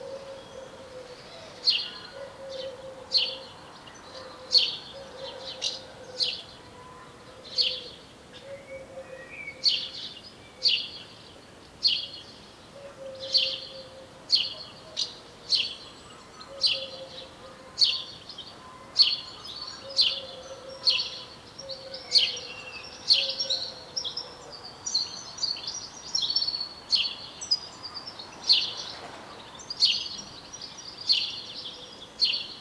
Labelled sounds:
House Sparrow (Passer domesticus)
- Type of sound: call